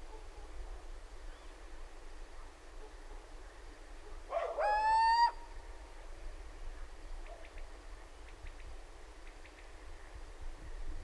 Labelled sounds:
Little Owl (Athene noctua)
- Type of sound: song